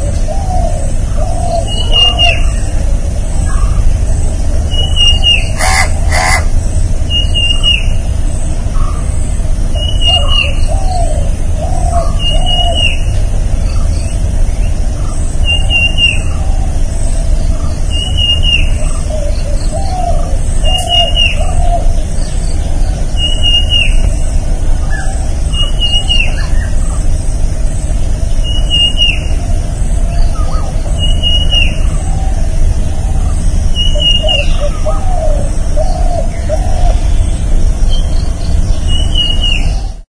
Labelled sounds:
Common Iora (Aegithina tiphia)
- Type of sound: call